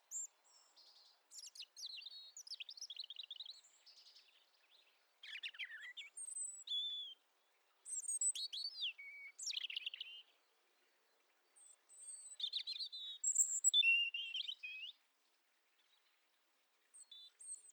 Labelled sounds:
European Robin (Erithacus rubecula)
- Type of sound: song, subsong
- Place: Underhill Farm, Peak National Park, Staffordshire, England, United Kingdom
- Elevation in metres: 340
- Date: 2018-03-08 12:00